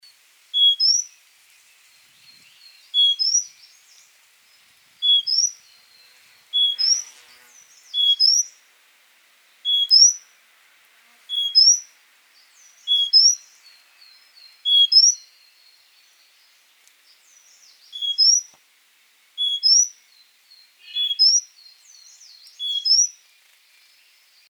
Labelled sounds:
Large-billed Leaf Warbler (Phylloscopus magnirostris)
- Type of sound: call
- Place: Wawu Shan (entrance road), Sichuan, China
- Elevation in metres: 1700
- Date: 2006-04-30 11:30